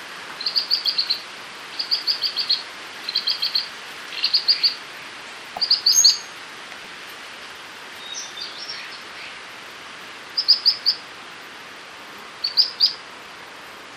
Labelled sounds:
Ochre-cheeked Spinetail (Synallaxis scutata)